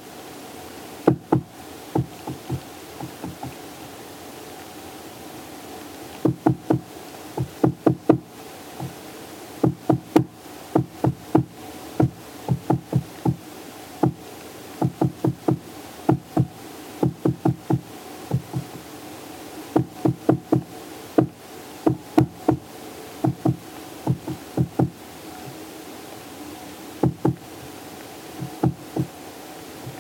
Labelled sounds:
Black Woodpecker (Dryocopus martius)
- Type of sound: drumming